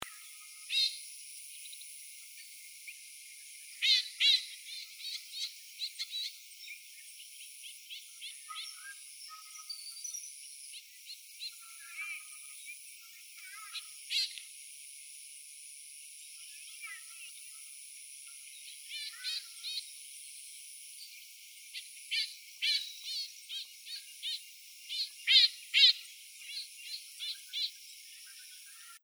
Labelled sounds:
Ashy Woodswallow (Artamus fuscus)
- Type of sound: call
- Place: Kalapet, Villupuram, Tamil Nadu, India
- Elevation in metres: 30
- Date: 2014-03-21 17:00